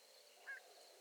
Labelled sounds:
Black-crowned Night Heron (Nycticorax nycticorax)
- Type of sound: flight call, nocturnal flight call
- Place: Sainte-Feyre, Creuse, Nouvelle-Aquitaine, France
- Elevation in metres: 440
- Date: 2020-04-25 02:14
- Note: Nycticorax nycticorax ?